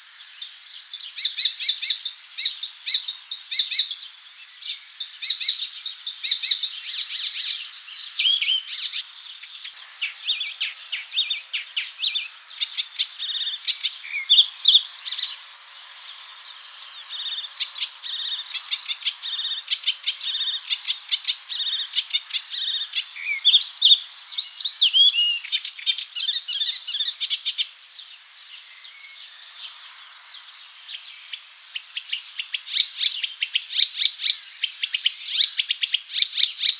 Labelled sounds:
Icterine Warbler (Hippolais icterina)